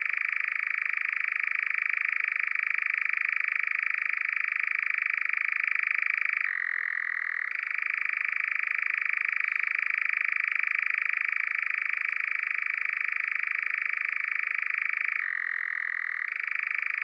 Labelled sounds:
European Nightjar (Caprimulgus europaeus)
- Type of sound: song